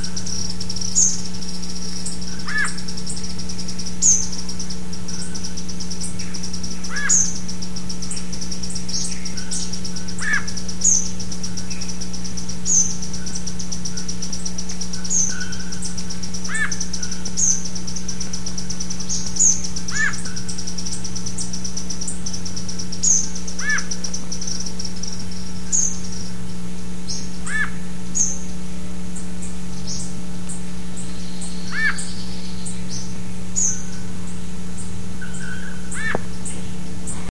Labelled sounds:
Violet-capped Woodnymph (Thalurania glaucopis)
- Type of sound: song